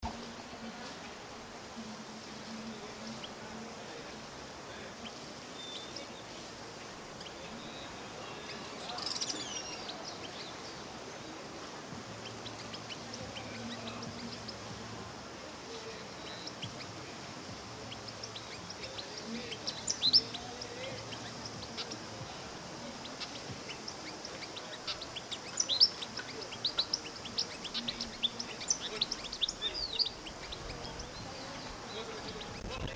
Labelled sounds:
Scrub Euphonia (Euphonia affinis)
- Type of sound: song
- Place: Pasocaballos, Nicaragua
- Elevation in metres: 0
- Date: 2015-08-16 10:00